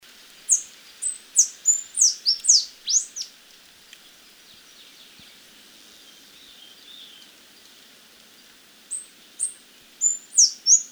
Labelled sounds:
Orange-headed Tanager (Thlypopsis sordida)
- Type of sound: canto
- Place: Pico do Jabre, Matureia-PB, Paraíba, Brazil
- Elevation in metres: 960
- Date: 2015-01-16 06:20